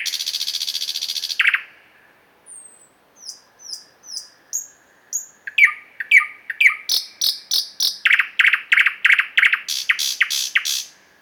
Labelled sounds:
Thrush Nightingale (Luscinia luscinia)
- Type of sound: song